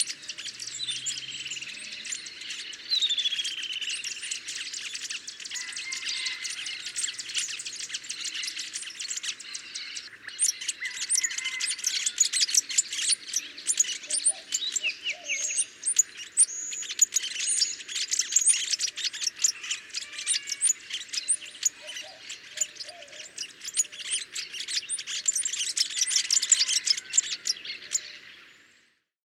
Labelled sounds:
Stripe-headed Sparrow (Peucaea ruficauda)
- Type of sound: song